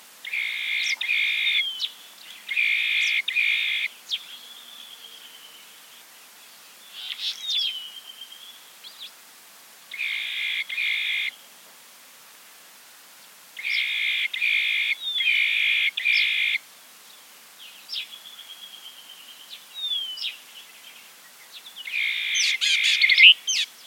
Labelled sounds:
Rattling Cisticola (Cisticola chiniana)
- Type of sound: call, song
- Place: Kisongo, Arumeru, Arusha, Tanzania
- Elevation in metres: 1400
- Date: 2011-11-25 07:00
- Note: A unknown downslur call as well on this recording, please comment!